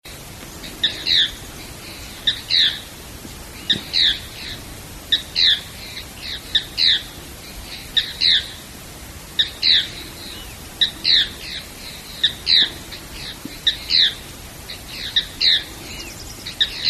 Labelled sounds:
White-browed Tapaculo (Scytalopus superciliaris)
- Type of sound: song
- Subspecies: ambatensis
- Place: Catamarca: 680 m SSW La Silleta, Argentina
- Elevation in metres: 2100
- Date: 2022-11-26 06:30
- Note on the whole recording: Podocarpus forest. Two singing birds